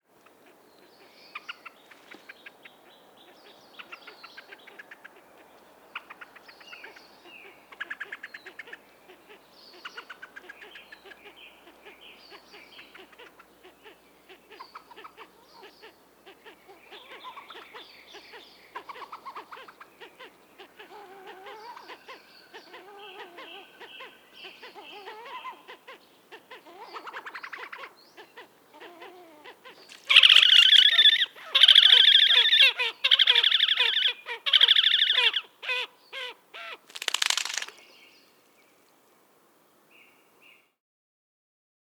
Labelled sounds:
Horned Grebe (Podiceps auritus)
- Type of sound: call
- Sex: female, male
- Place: Highland, Scotland, United Kingdom
- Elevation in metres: 220
- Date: 1993-04-10 06:30
- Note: call sequence leading to copulation